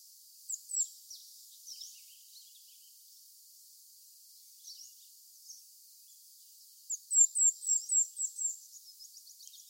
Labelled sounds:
Small Minivet (Pericrocotus cinnamomeus)
- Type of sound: song
- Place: Tmat Boey, Preah Vihear Province, Cambodia
- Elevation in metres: 70
- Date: 2015-03-05 08:00